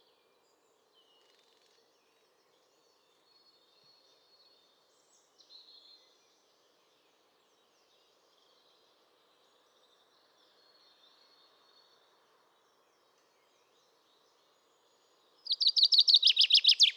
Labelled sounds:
Common Chaffinch (Fringilla coelebs)
- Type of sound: song